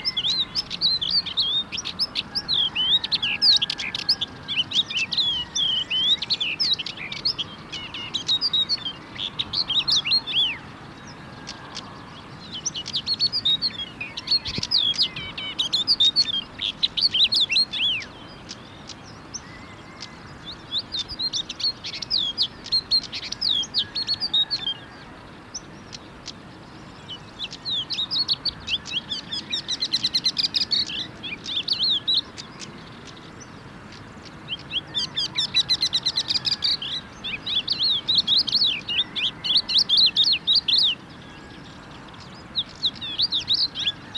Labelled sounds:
Thekla's Lark (Galerida theklae)
- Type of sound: song